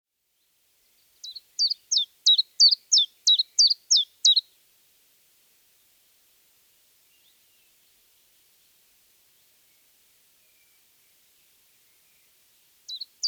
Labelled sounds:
Common Chiffchaff (Phylloscopus collybita)
- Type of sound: song
- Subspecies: collybita
- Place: Vejers Plantage, Oksbøl, Varde Municipality, Region Syddanmark, Denmark
- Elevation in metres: 10
- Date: 2000-04-09 08:30